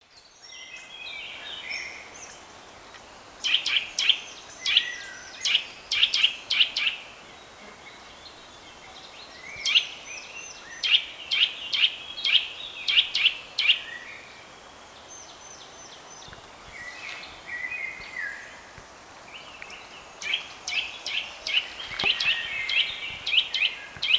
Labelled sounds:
Eurasian Nuthatch (Sitta europaea)
- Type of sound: call, song
- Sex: male
- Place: Sarsko, Ig, Ljubljana, Slovenia
- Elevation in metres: 420
- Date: 2022-04-15 11:00